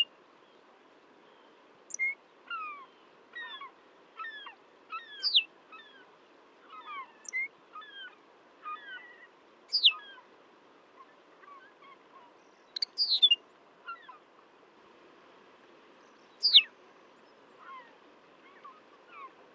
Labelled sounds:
Lapland Longspur (Calcarius lapponicus)